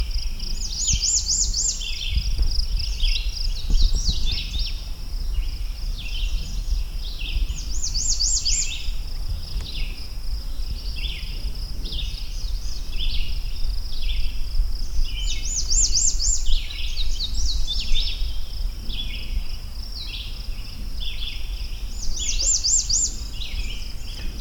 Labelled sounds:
American Redstart (Setophaga ruticilla)
- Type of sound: song
- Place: Michigan, Mack Lake, United States
- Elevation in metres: 250
- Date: 2008-06-27